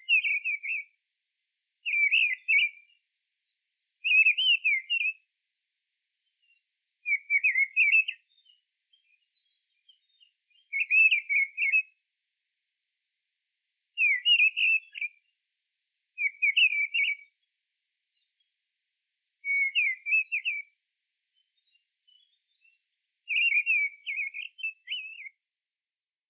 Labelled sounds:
Mistle Thrush (Turdus viscivorus)
- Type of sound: song